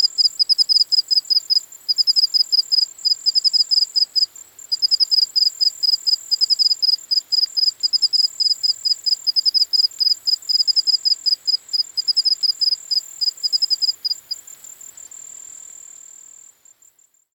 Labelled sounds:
Oceanic field cricket (Teleogryllus oceanicus)
- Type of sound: calling song